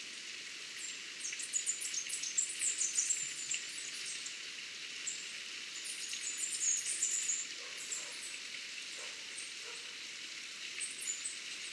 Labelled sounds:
Yellow-thighed Finch (Pselliophorus tibialis)
- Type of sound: interaction call